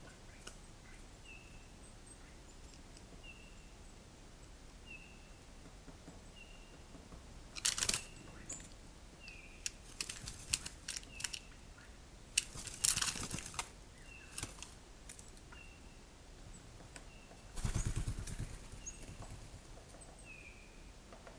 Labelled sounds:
Siberian Jay (Perisoreus infaustus)